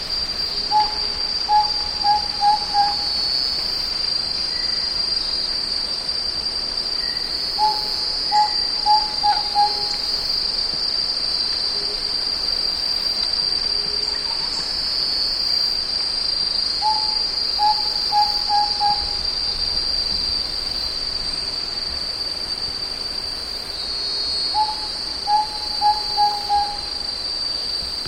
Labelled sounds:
Fluffy-backed Tit-Babbler (Macronus ptilosus)
- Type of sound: song
- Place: Jemaluang, Mersing, Johor, Malaysia
- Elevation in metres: 30
- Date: 2014-07-21 09:30